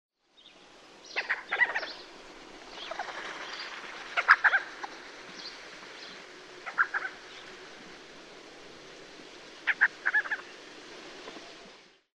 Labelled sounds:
Crowned Sandgrouse (Pterocles coronatus)
- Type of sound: flight call
- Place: Oman, Mudayy
- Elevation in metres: 550
- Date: 2023-01-24 09:30